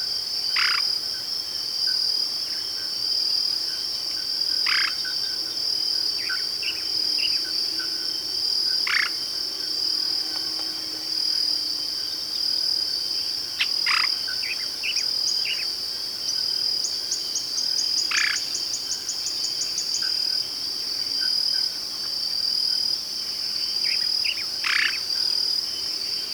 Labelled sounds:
Highland Elaenia (Elaenia obscura)
- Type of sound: various versions of ST3 trill